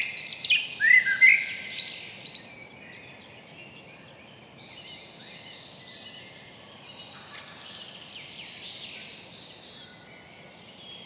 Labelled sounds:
Common Blackbird (Turdus merula)
- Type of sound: song